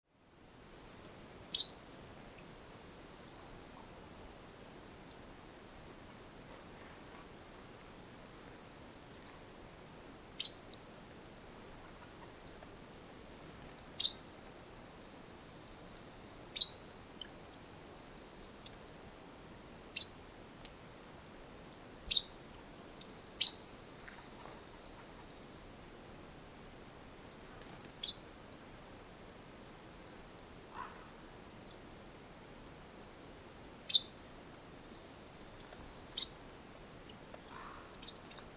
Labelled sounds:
Sinai Rosefinch (Carpodacus synoicus)
- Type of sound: call
- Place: Wadi Salvadori, Israel
- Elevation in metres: -200
- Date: 2018-09-21 08:00